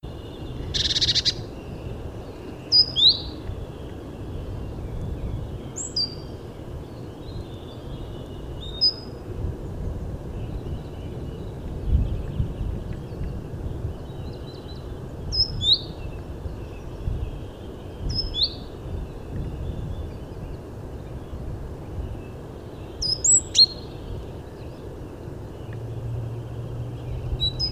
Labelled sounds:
Great Tit (Parus major)
- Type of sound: call
- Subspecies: major
- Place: Baarn, Baarn, Utrecht, Netherlands
- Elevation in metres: 10
- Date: 2021-03-21 08:00